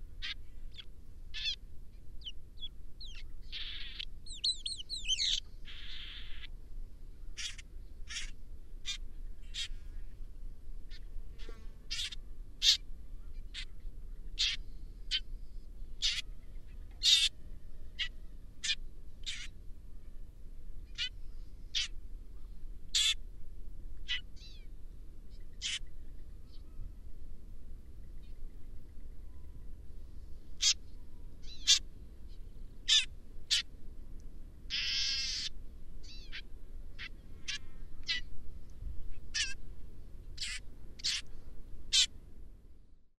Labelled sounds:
Trumpeter Finch (Bucanetes githagineus)